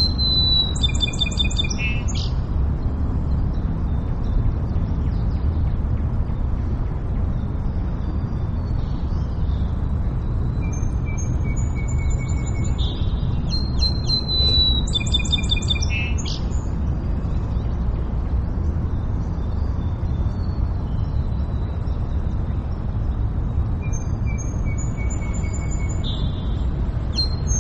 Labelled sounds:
Song Sparrow (Melospiza melodia)
- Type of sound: song